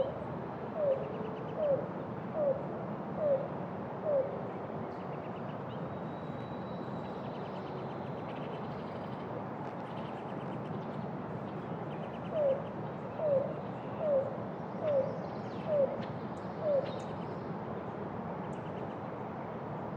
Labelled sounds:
Yellow-billed Cuckoo (Coccyzus americanus)
- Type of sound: song